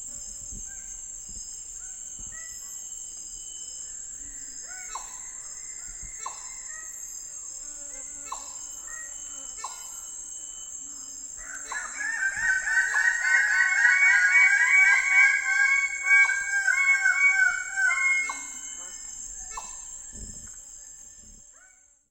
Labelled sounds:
Greater Bird-of-paradise (Paradisaea apoda)
- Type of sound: call